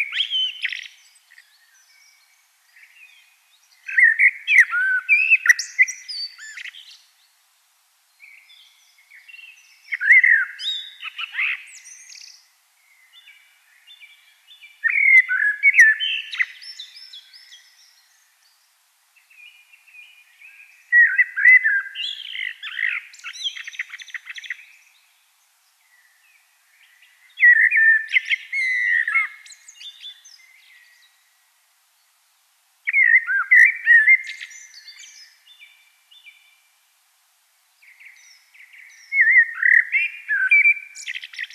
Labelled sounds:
Common Blackbird (Turdus merula)
- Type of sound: song